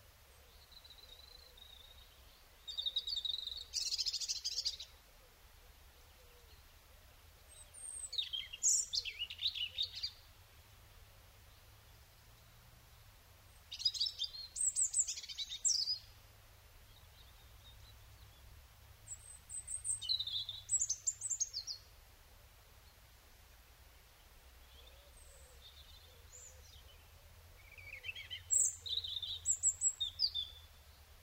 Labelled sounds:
European Robin (Erithacus rubecula)
- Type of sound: song